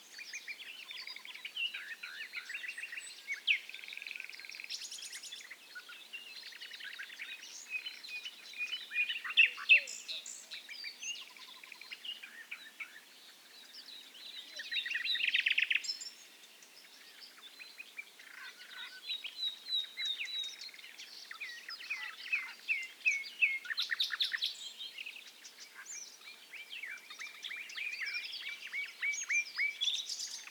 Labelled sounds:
Common Nightingale (Luscinia megarhynchos)
- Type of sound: song